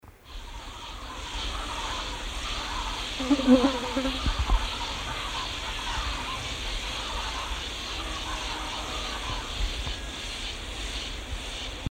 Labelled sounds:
Speckled Chachalaca (Ortalis guttata)
- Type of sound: song
- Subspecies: guttata
- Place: Finca La Pradera, Parroquia Remolinos, Municipio Puerto Lopez, Meta, Colombia
- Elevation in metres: 400
- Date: 2000-04-17 18:00